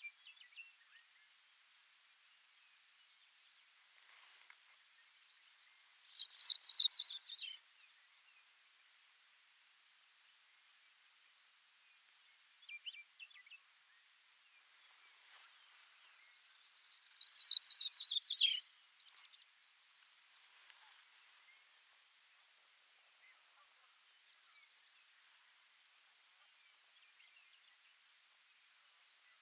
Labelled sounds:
Sprague's Pipit (Anthus spragueii)
- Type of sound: flight song